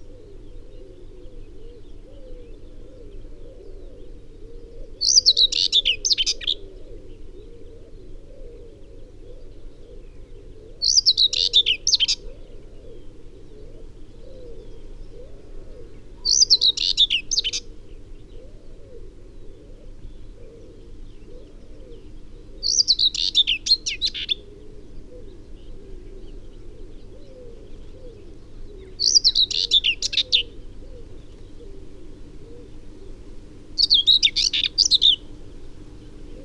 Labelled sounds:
Common Whitethroat (Curruca communis)
- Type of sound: song